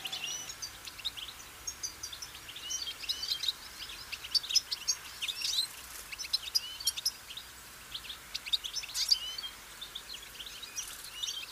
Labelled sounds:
European Goldfinch (Carduelis carduelis)